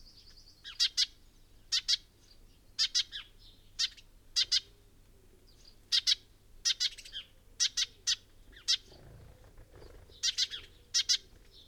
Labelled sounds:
Eurasian Tree Sparrow (Passer montanus)
- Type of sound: call